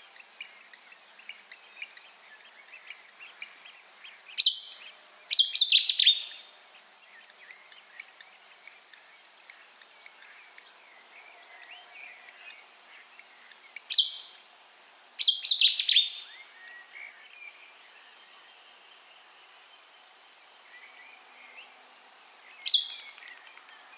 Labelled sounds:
Cetti's Warbler (Cettia cetti)
- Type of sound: song